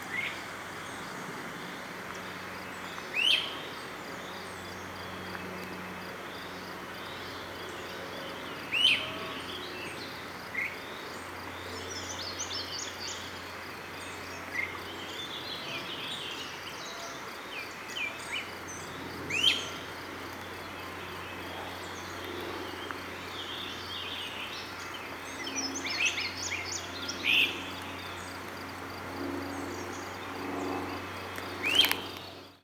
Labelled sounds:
Great Crested Flycatcher (Myiarchus crinitus)
- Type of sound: call